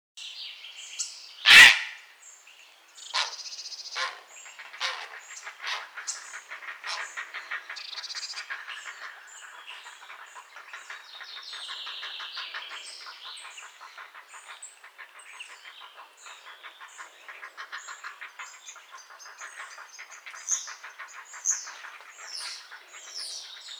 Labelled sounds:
Grey Heron (Ardea cinerea)
- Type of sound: begging call, call
- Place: Wäldchen b. Grünsink (near Hofstetten), Landsberg am Lech, Oberbayern, Bayern, Germany
- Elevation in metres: 650
- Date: 2018-05-23 06:41
- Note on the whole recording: adults and begging young ones in one of the nests